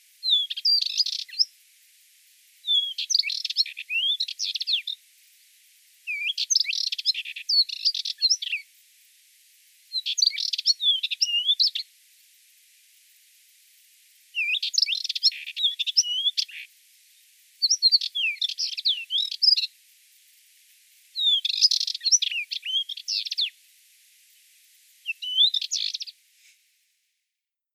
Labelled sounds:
Spectacled Warbler (Curruca conspicillata)
- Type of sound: song